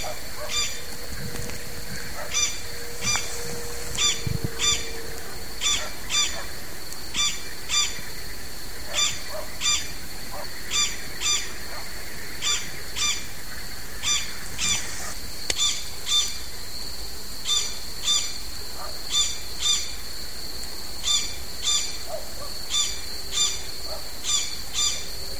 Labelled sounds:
Corn Crake (Crex crex)
- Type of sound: song